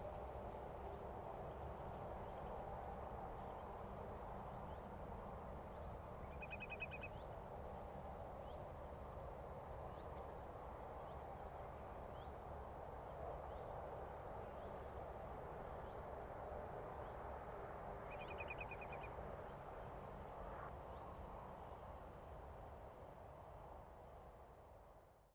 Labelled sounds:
Eurasian Whimbrel (Numenius phaeopus)
- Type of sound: flight call